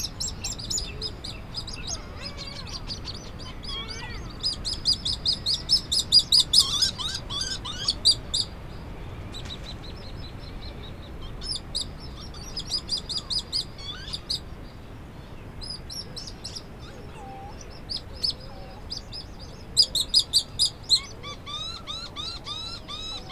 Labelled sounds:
Black-winged Petrel (Pterodroma nigripennis)
- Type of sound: flight call